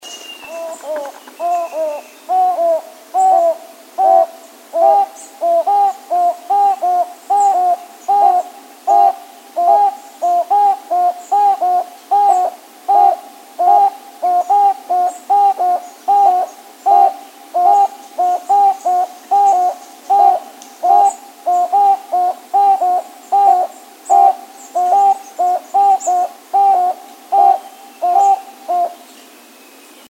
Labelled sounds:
Toucan Barbet (Semnornis ramphastinus)
- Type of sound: song
- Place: Tandayapa Valley, Pichincha, Ecuador
- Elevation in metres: 2250
- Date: 2001-02-12 09:30
- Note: Duet from pair